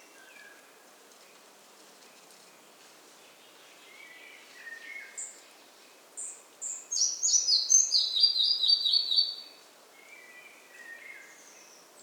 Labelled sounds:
Red-breasted Flycatcher (Ficedula parva)
- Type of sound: song